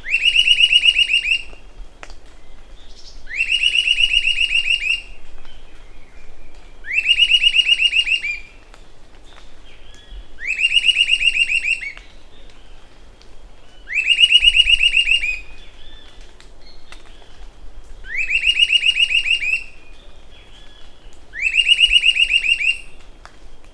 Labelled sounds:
Grey-hooded Attila (Attila rufus)
- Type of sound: alarm call